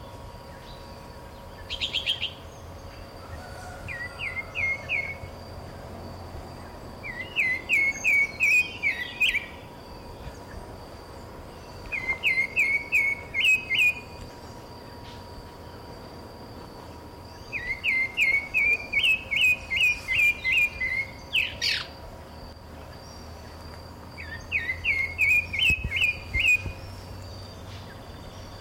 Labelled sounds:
Pale-breasted Thrush (Turdus leucomelas)
- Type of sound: song
- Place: Altamira, Barinas, Venezuela
- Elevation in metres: 120
- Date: 2008-10-22 00:00